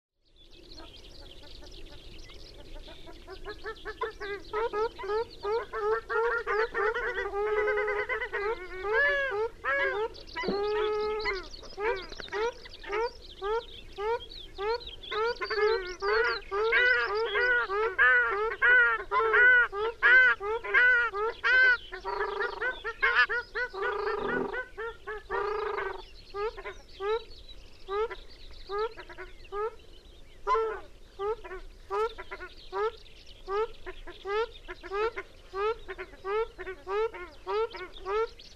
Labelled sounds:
Ruddy Shelduck (Tadorna ferruginea)
- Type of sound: call
- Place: Taukum desert, Kazakhstan
- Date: 2023-05-26 07:00